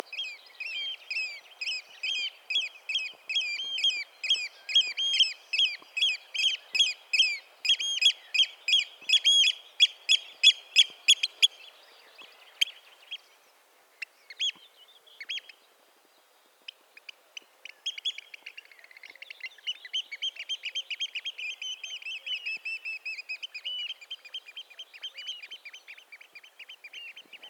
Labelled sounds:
Eurasian Oystercatcher (Haematopus ostralegus)
- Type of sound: call
- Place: Falsterbo bird observatory and ringing station, Sweden
- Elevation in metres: 8
- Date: 2010-05-27 04:27
- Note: Two types of call presented of a pair flying around almost in semi-circle